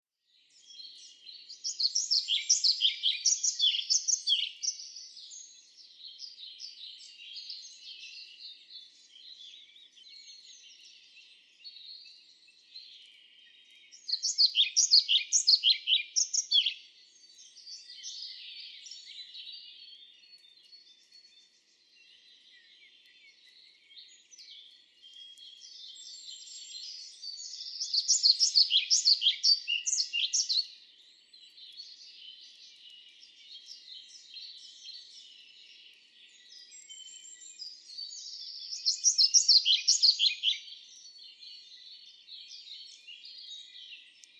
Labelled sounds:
European Pied Flycatcher (Ficedula hypoleuca)
- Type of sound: song
- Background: Winterkoning)
- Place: Groot Schietveld, Brecht, Antwerpen, Belgium
- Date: 2008-05-03 07:15